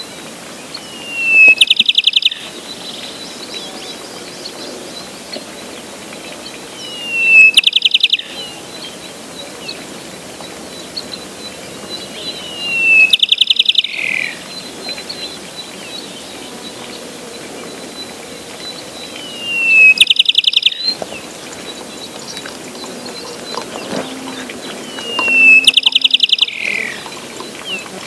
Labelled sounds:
African Rock Pipit (Anthus crenatus)
- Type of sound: song
- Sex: male
- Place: Mount Paul, Harrismith, Free State, South Africa
- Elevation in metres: 1900
- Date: 2016-12-09 07:00